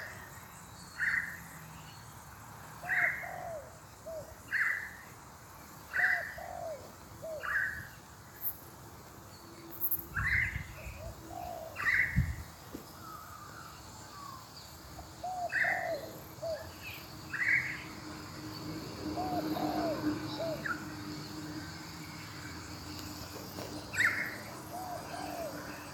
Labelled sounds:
Little Friarbird (Philemon citreogularis)
- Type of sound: call